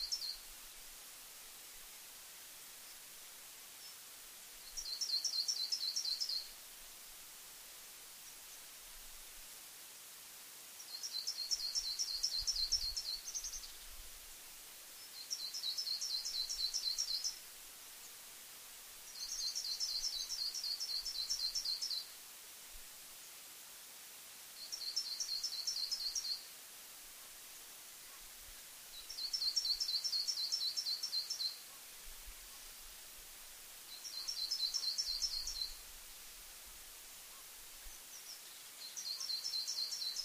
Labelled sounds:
Coal Tit (Periparus ater)